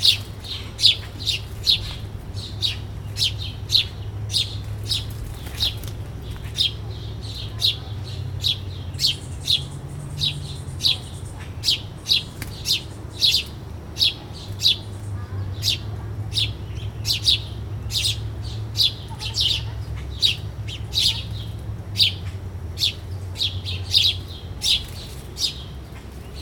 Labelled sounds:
House Sparrow (Passer domesticus)
- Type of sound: call